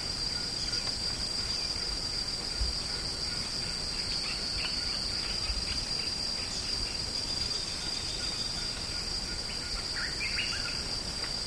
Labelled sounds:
Olive-winged Bulbul (Pycnonotus plumosus)
- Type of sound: song